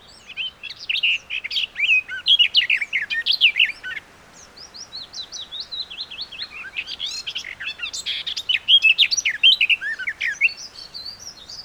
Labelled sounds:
Garden Warbler (Sylvia borin)